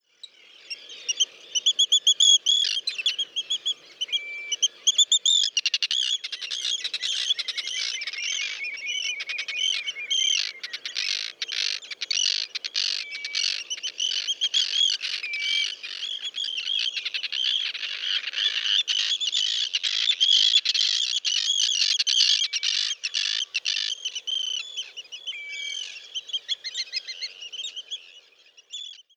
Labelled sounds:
Arctic Tern (Sterna paradisaea)
- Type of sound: call
- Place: Tullgarn, Hölö, Södermanland, Sweden
- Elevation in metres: 0
- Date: 2020-05-02 07:16
- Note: Recorded: General observations: Along the shore a shallow sea bay with rocky islets two arctic terns are engaged in what appears to be some kind of courtship. Other distinguishable species: Sound classification and rendering: NatureGuides, 2020, Birds of Western Palearctic, AppStore; Constantine, 2013, The Sound Approach to Birding. Recording equipment: Dodotronic Hi-sound Stereo AOL Parabolic Microphone, Olympus LS-P4 Recorder